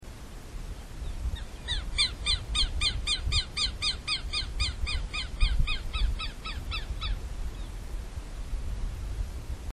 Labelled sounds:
Southern Lapwing (Vanellus chilensis)
- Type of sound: call
- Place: Trilha do Talha-Mar, PARNA Lagoa do Peixe, Tavares, Rio Grande do Sul, Brazil
- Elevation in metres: 0
- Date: 2011-11-08 08:00
- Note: In salt marsh